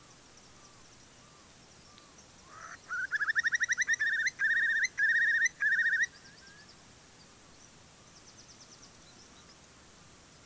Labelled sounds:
Eurasian Curlew (Numenius arquata)
- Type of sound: song
- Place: Ballycotton, County Cork, Ireland
- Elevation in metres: 0
- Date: 2022-07-26 07:00